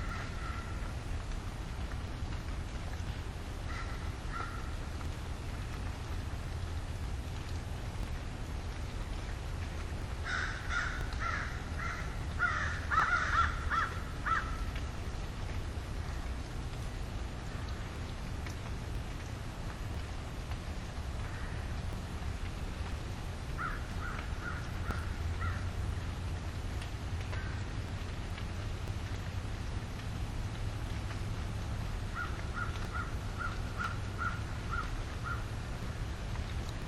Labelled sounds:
American Crow (Corvus brachyrhynchos)
- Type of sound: alarm call